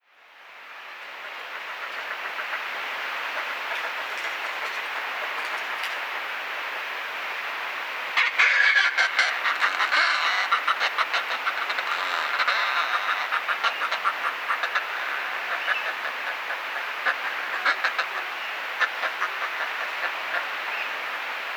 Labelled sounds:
Northern Fulmar (Fulmarus glacialis)
- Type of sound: call
- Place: Old Hunstanton, Norfolk, England, United Kingdom
- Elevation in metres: 10
- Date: 2020-05-16 10:08
- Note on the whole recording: Comments: Two birds in the recording; bird in a colony, same colony as XC558932 and XC558935. Recording modifications: HPF 700 Hz, 6 dB; normalised peak amplitude to -3.0 dB. Modified using Audacity. Recorded using Olympus LS-P1. Habitat (inc. vegetation and level): Cliffs near a sandy/rocky beach. Behaviour: Two birds roosting on a cliff ledge, reacting to other northern fulmars approaching their ledge. Sex (with ID cues): N/A. Weather and other conditions: Sunny and windy morning. Comments on other birds: N/A